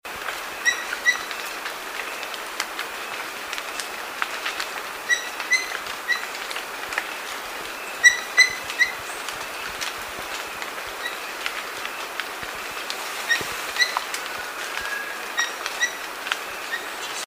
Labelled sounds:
Chestnut-bellied Thrush (Turdus fulviventris)
- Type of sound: call
- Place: Pico Humboldt Trail, Mérida, Venezuela
- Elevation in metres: 2500
- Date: 2009-02-07